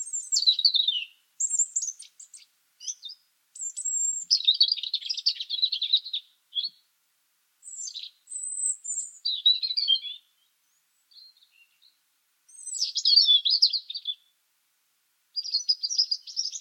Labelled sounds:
European Robin (Erithacus rubecula)
- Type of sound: song